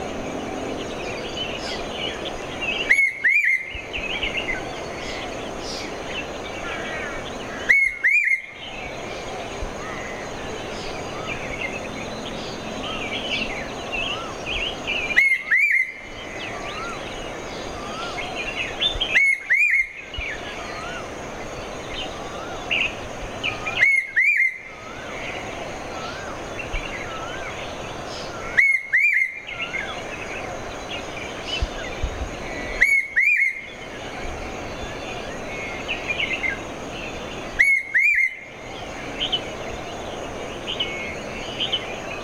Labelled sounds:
Large Hawk-Cuckoo (Hierococcyx sparverioides)
- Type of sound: song